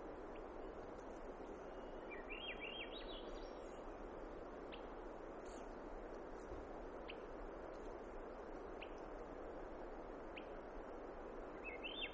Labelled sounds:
Swainson's Thrush (Catharus ustulatus)
- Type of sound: song